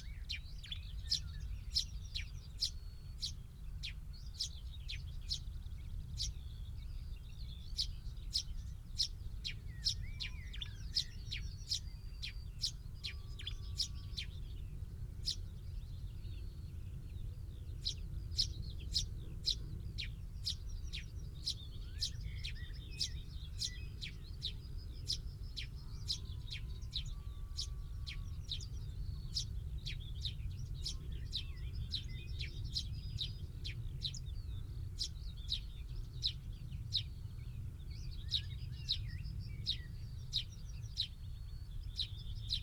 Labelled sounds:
Common Whitethroat (Curruca communis)
- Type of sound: song